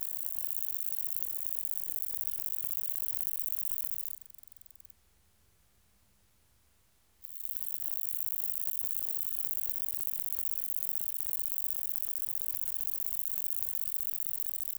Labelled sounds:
Long-winged Conehead (Conocephalus fuscus)
- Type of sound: calling song